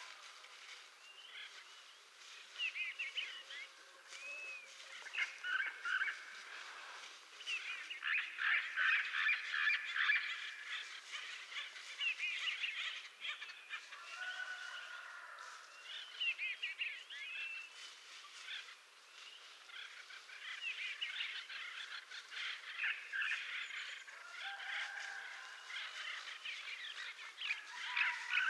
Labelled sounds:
Lilac-crowned Amazon (Amazona finschi)
- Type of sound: call
- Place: Rancho Santa Barbara, Sonora, Mexico
- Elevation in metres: 1200
- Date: 2016-03-22 07:57